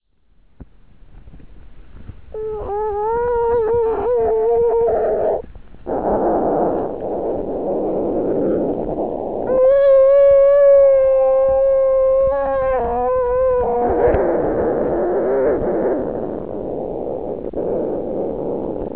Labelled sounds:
Magenta Petrel (Pterodroma magentae)
- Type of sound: call
- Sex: female, male
- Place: Sweetwater Conservation Covenant, Chatham Island, New Zealand
- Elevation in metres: 240
- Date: 2019-12-12 00:30
- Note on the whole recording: Pair duetting in a burrow